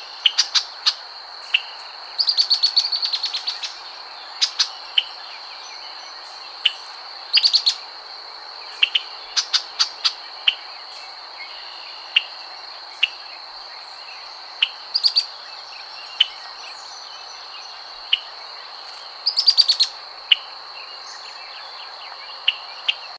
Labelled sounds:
Red-winged Blackbird (Agelaius phoeniceus)